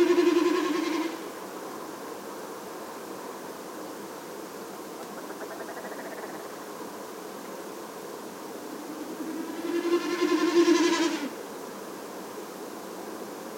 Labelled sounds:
Common Snipe (Gallinago gallinago)